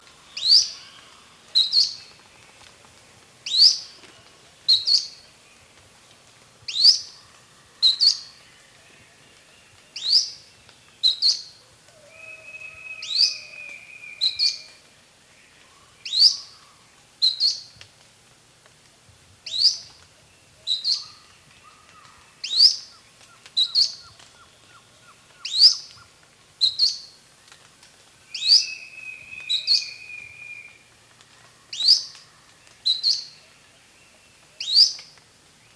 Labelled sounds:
Grey-bellied Spinetail (Synallaxis cinerascens)
- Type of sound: song
- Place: Intervales National Park, Sao Paulo, Brazil
- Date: 2004-08-07 08:00
- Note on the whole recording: ID certainty 100%. (Archiv. tape 332 side B track 19 seq. A)